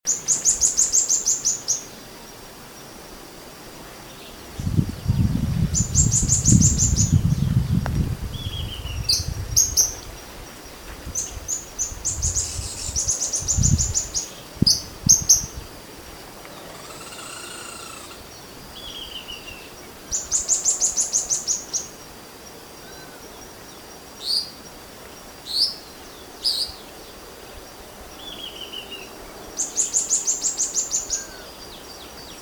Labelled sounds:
Streaked Xenops (Xenops rutilans)
- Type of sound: song
- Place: Lavras, Lavras, Minas Gerais, Brazil
- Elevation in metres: 800
- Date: 2014-01-08 10:12